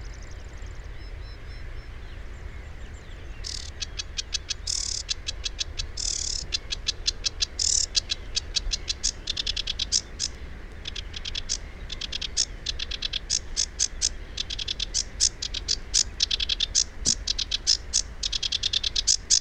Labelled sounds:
Sedge Warbler (Acrocephalus schoenobaenus)
- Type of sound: song